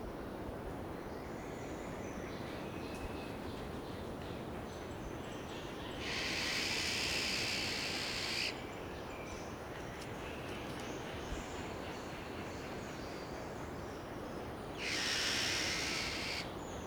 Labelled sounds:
Seychelles Magpie-Robin (Copsychus sechellarum)
- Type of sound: call